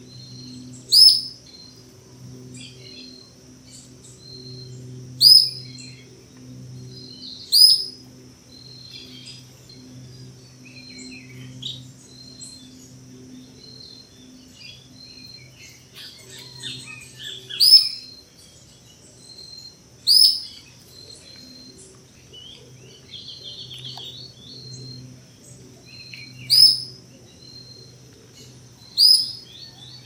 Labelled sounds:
Yellow-olive Flatbill (Tolmomyias sulphurescens)
- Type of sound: song
- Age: adult
- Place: Reserva do Setor Sítio de Recreio Caraíbas-Goiânia, Goiás, Brazil
- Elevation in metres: 750
- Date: 2022-04-01 7:43